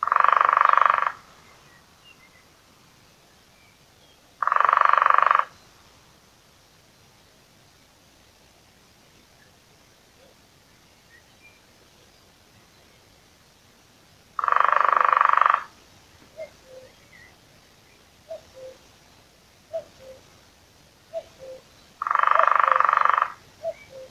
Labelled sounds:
Lesser Spotted Woodpecker (Dryobates minor)
- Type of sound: drumming